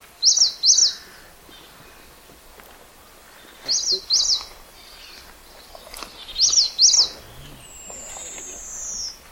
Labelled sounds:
Hume's Leaf Warbler (Phylloscopus humei)
- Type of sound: call, song
- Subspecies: mandellii
- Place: Beishan National Forest Park, Haidong, Qinghai, China
- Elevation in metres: 3200
- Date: 2014-07-01 08:30